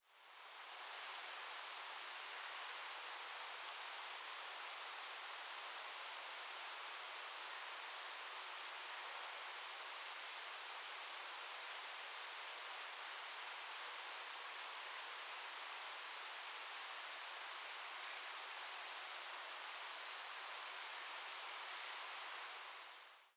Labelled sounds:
Goldcrest (Regulus regulus)
- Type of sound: call
- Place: Gemeinde Schlins (near Schlins), Feldkirch, Vorarlberg, Austria
- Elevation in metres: 550
- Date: 2021-11-25 16:00